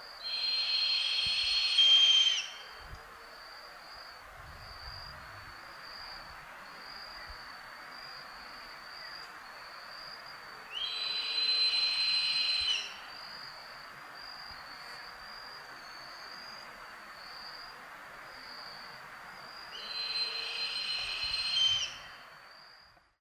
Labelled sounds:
Great Black Hawk (Buteogallus urubitinga)
- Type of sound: call